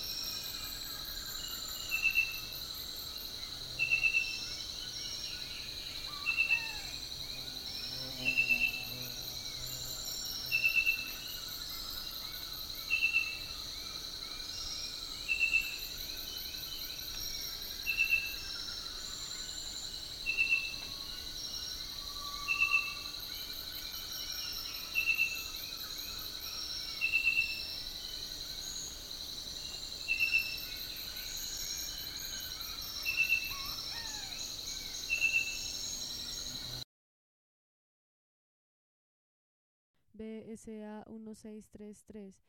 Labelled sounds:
Scaly-breasted Woodpecker (Celeus grammicus)